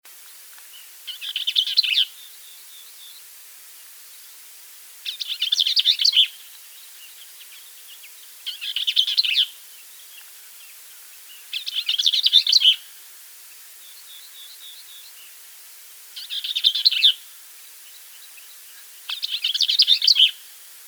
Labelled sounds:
Bell's Vireo (Vireo bellii)
- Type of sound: song
- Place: San Simon, Cochise, Arizona, United States
- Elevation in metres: 1400
- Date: 1990-07-04
- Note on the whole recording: Natural song from an individual (possibly same as in XC136114) in desert thorn-scrub